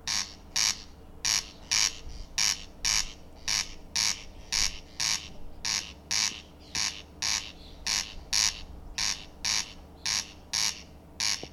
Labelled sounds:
Corn Crake (Crex crex)
- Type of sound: call